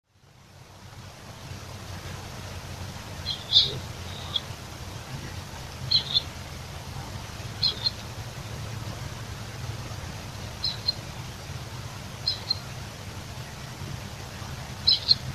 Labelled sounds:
Grey Partridge (Perdix perdix)
- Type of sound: alarm call, call
- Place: Zlatinata, Strelcha, Pazardzhik Province, Bulgaria
- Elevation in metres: 480
- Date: 2016-02-23 18:34